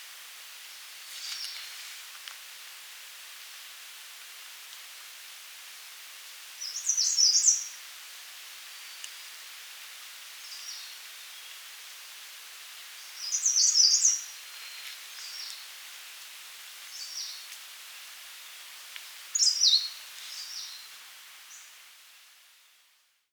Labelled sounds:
Davison's Leaf Warbler (Phylloscopus intensior)
- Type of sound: song